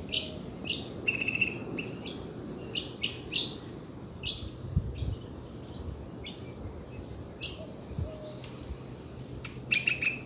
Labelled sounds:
Brown Honeyeater (Lichmera indistincta)
- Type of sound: song